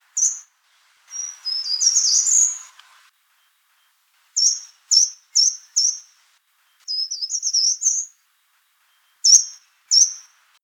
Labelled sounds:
Short-toed Treecreeper (Certhia brachydactyla)
- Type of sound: call, song
- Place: Pian d'Alma, Follonica, Grosseto, Italy
- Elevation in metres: 20
- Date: 2006-06-15 05:00